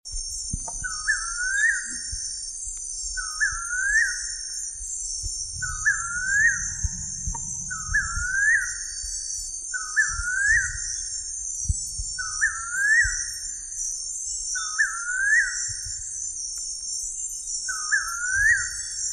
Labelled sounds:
Silky-tailed Nightjar (Antrostomus sericocaudatus)
- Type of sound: song
- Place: Fazenda Fartura, Municipio de Santana do Araguaia, Pará, Brazil
- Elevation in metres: 210
- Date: 2008-05-07 18:46
- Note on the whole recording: after playback, Terra firme forest